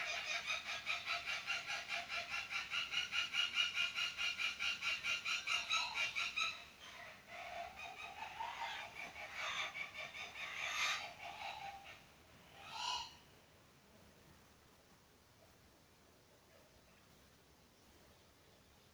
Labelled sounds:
Channel-billed Cuckoo (Scythrops novaehollandiae)